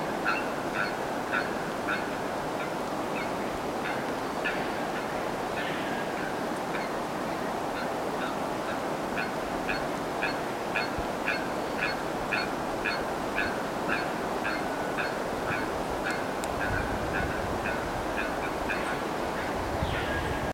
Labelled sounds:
Bearded Bellbird (Procnias averano)
- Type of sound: song